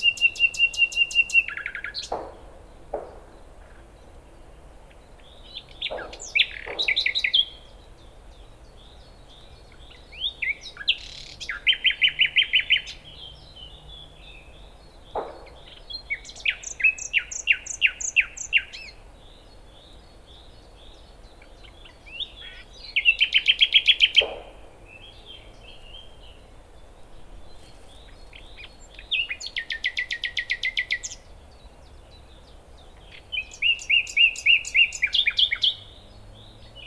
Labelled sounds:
Common Nightingale (Luscinia megarhynchos)
- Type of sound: song